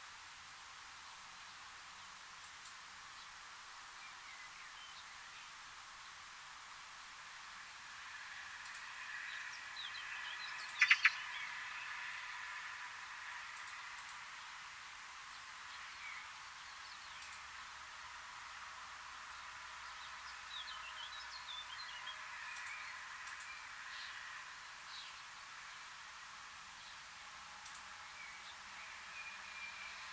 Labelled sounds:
Eurasian Magpie (Pica pica)
- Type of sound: call